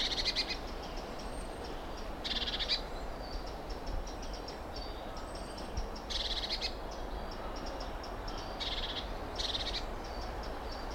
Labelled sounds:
Great Tit (Parus major)